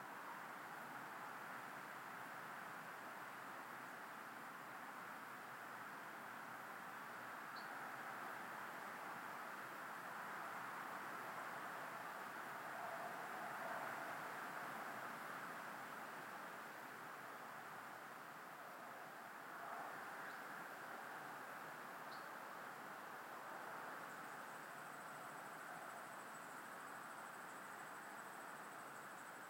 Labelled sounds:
Yellowhammer (Emberiza citrinella)